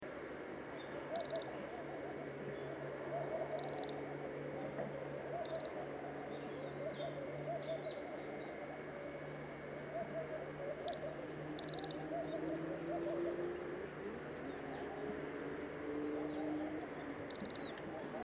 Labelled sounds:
Red-breasted Flycatcher (Ficedula parva)
- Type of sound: call
- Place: Hilf: orchard, Oman
- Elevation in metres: 50
- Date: 2010-02-07 09:55